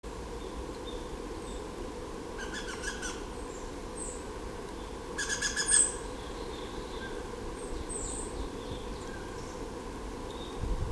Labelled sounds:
Dusky Thrush (Turdus eunomus)
- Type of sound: call
- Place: Khasansky District, Primorsky Krai, Russian Federation
- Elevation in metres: 60
- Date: 2016-04-11 07:30